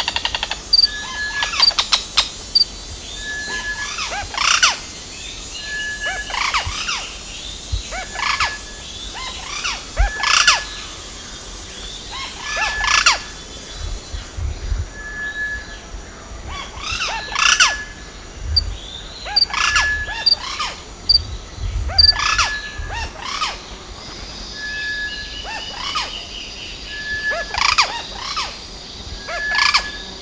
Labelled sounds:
Black-bellied Cuckoo (Piaya melanogaster)
- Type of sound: call